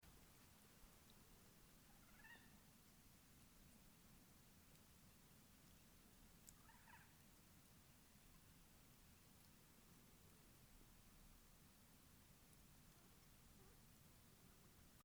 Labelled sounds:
Eurasian Jay (Garrulus glandarius)
- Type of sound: call
- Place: Arkharinsky District, Amur Oblast, Russian Federation
- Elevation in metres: 140
- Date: 2019-03-02 11:00